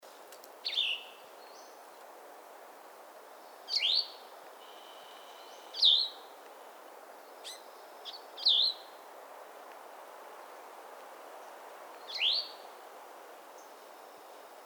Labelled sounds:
Cassin's Vireo (Vireo cassinii)
- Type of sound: song
- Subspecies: cassinii
- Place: Observatorio area, Sierra San Pedro Martir, Baja California, Mexico
- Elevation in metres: 2500
- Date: 2006-05-10
- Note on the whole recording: from the dull pair later to be engaged in the fight with the bright (lucasanus?) pair